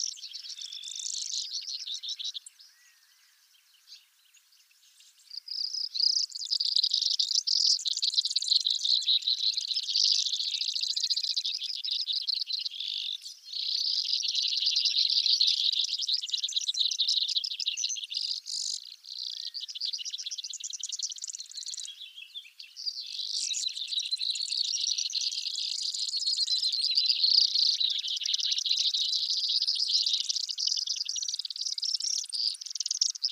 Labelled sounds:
Brewer's Sparrow (Spizella breweri)